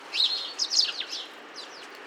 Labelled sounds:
Sudan Golden Sparrow (Passer luteus)
- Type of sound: call
- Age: juvenile
- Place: Arrondissement de Quimper (near Île-de-Sein), Finistère, Bretagne, France
- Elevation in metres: 10
- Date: 2023-10-05 19:30